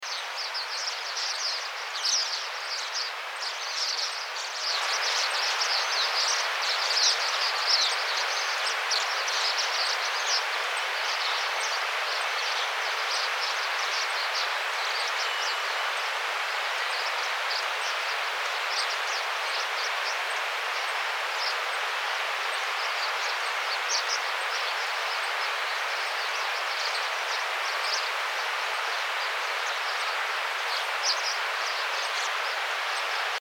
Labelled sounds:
Nepal House Martin (Delichon nipalense)
- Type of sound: flight call
- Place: Mishmi Hills, nr Tawarigaon (1), Arunachal Pradesh, India
- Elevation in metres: 900
- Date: 2013-04-05 15:30